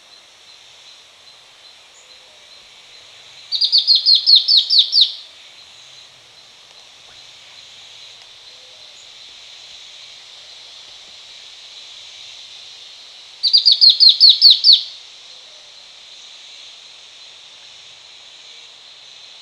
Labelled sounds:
Black-throated Antbird (Myrmophylax atrothorax)
- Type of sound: song